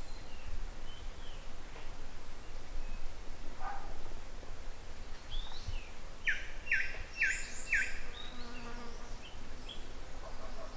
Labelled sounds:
MacGregor's Bowerbird (Amblyornis macgregoriae)
- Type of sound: song